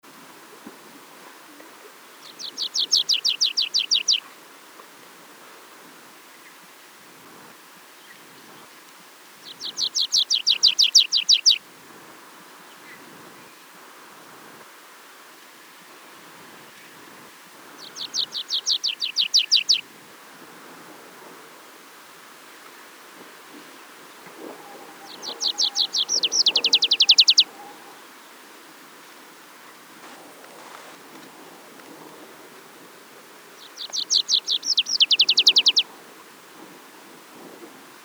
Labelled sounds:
Tree Pipit (Anthus trivialis)
- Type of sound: song
- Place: Gmina Lutowiska, Bieszczady County, Podkarpackie Voivodeship, Poland
- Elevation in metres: 1300
- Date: 2013-04-30 18:00
- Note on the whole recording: Sitting bird on the top of shrub Riverside meadows in the beginning of mountain stream Highest habitat of species in this part of Carpathian Mountains - Bieszczady